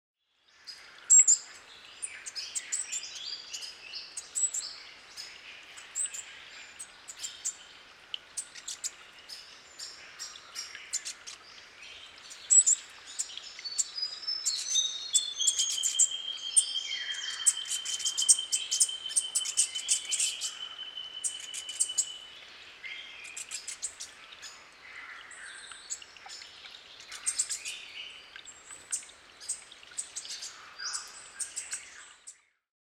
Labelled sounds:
Striated Thornbill (Acanthiza lineata)
- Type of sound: call, song
- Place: Budderoo, New South Wales, Australia
- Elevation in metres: 160
- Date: 2012-10-20 07:00